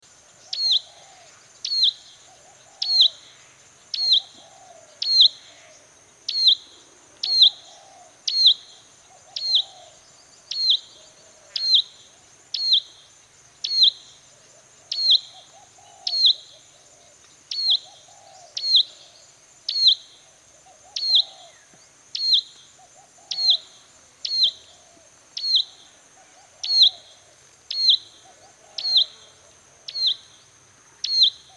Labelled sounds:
Brown Prinia (Prinia polychroa)
- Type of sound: song
- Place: Prey Veng, Preah Vihear, Cambodia
- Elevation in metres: 90
- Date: 2012-12-26 08:35